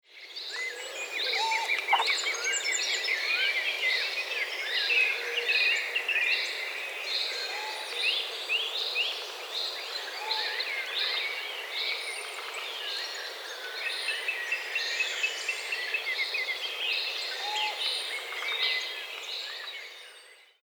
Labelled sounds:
Eurasian Jay (Garrulus glandarius)
- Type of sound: call
- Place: Naturpark Stromberg-Heuchelberg, Baden-Württemberg, Germany
- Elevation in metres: 340
- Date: 2014-04-29
- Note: Two jays moving through treetops. Calls at 0:01, 0:07, 0:10, and 0:17 - (close range) contact calls of (paired) birds?